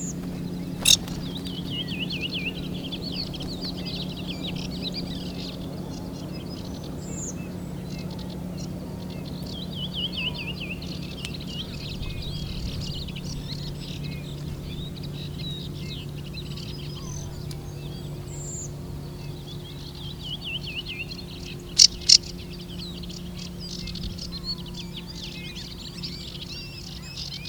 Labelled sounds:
Sedge Warbler (Acrocephalus schoenobaenus)